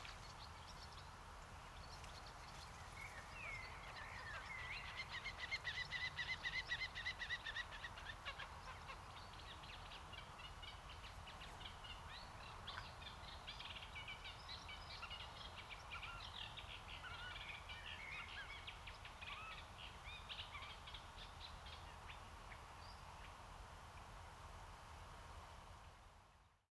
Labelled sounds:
Horned Grebe (Podiceps auritus)